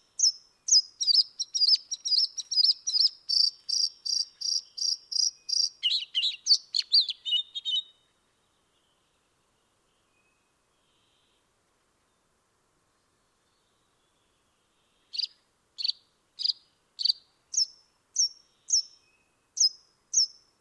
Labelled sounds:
Bluethroat (Luscinia svecica)
- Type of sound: song